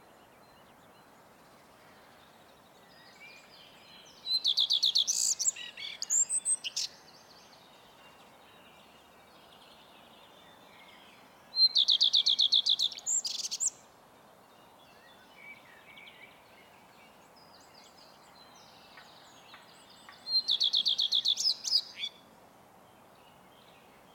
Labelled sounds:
Common Redstart (Phoenicurus phoenicurus)